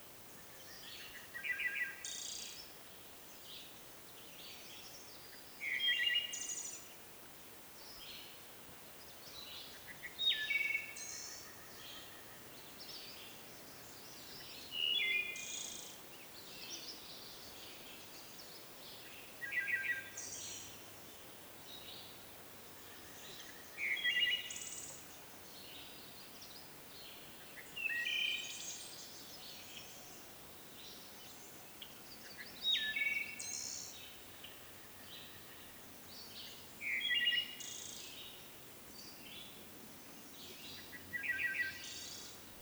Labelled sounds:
Wood Thrush (Hylocichla mustelina)
- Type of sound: song
- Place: Chatham-Kent (near Rondeau Park), Chatham-Kent, Ontario, Canada
- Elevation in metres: 180
- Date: 2023-05-21 10:00